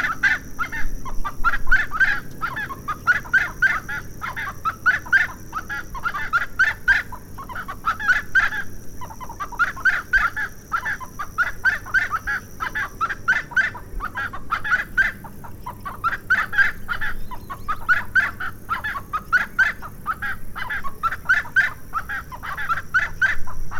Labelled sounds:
Grey-cowled Wood Rail (Aramides cajaneus)